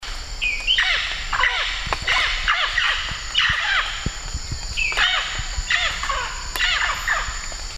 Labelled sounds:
Southern Mealy Amazon (Amazona farinosa)
- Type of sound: flight call
- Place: Porto de Moz, Para, Brazil
- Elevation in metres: 40
- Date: 2012-02-11 10:00